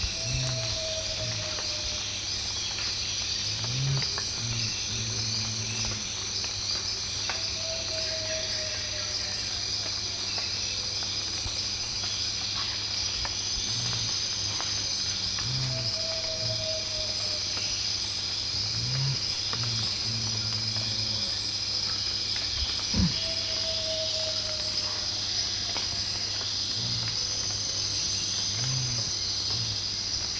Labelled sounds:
Razor-billed Curassow (Mitu tuberosum)
- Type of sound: song
- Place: Cocha Cashu Biological Station, Manu National Park, Peru
- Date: 2001-09-22
- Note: long series of deep song notes. Habitat: Evergreen lowland forest, Flood plain forest. Ref: CC10B083